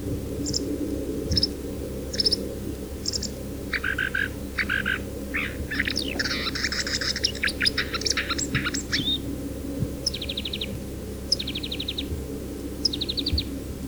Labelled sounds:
Marsh Warbler (Acrocephalus palustris)